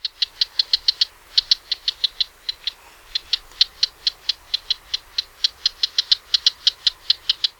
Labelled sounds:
Eurasian Blackcap (Sylvia atricapilla)
- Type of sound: alarm call
- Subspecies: pauluccii
- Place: Lucciana, Haute-Corse, Corse, France
- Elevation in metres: 0
- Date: 2011-04-04 07:00